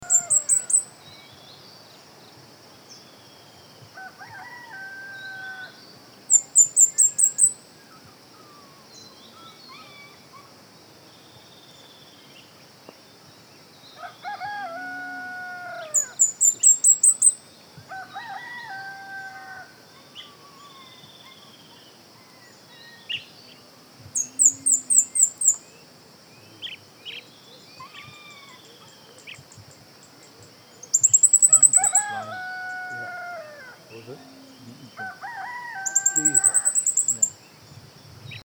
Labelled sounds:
Blood-breasted Flowerpecker (Dicaeum sanguinolentum)
- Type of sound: call
- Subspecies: wilhelminae
- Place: Sumba: forest patch in eastern Sumba, Indonesia
- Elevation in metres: 480
- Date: 2012-08-13 10:00